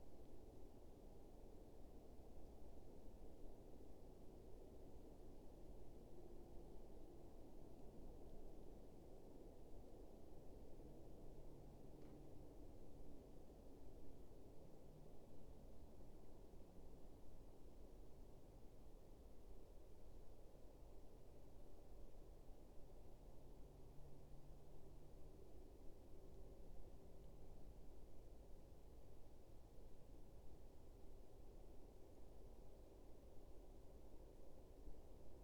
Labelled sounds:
Great Grey Owl (Strix nebulosa)
- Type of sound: song